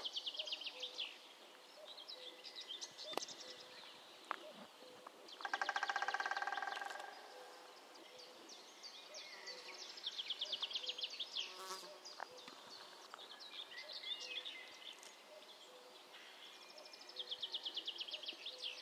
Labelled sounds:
White-backed Woodpecker (Dendrocopos leucotos)
- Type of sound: drumming